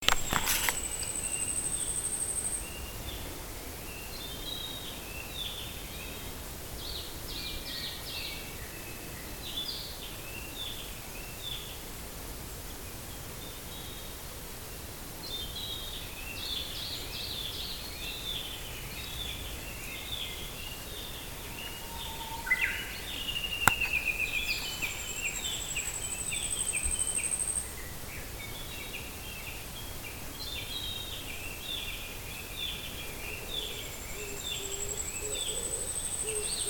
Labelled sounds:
Asian Stubtail (Urosphena squameiceps)
- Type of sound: song
- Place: Karuizawa forest, Nagano Prefecture, Japan
- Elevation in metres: 950
- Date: 2013-06-02 15:30